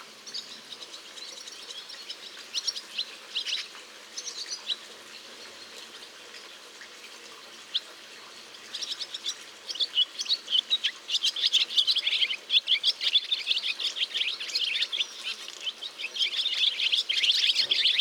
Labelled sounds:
Barn Swallow (Hirundo rustica)